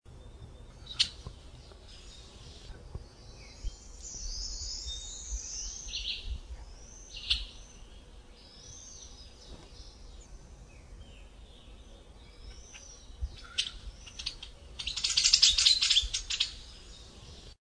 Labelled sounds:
Streaked Flycatcher (Myiodynastes maculatus)
- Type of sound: call, song
- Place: Garruchos, Santo Tomé, Corrientes, Argentina
- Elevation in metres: 90
- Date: 1984-10-14 09:00